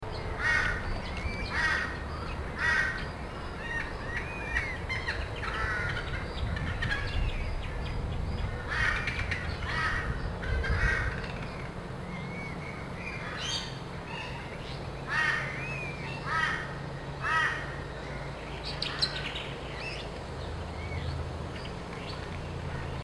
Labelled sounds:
Torresian Crow (Corvus orru)
- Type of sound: call
- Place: Tweed Heads South, Tweed Shire Council, New South Wales, Australia
- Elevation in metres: 0
- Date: 2021-01-22 14:30
- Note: Two birds calling in a wetland